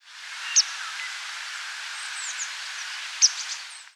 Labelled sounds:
White Wagtail (Motacilla alba)
- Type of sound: flight call
- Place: Gmina Kobiór, pszczyński, śląskie, Poland
- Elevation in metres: 240
- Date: 2019-03-06 17:30
- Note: Open area with small ponds, high pass filter 1800 Hz, low pass filter 7500 Hz, ZOOM H1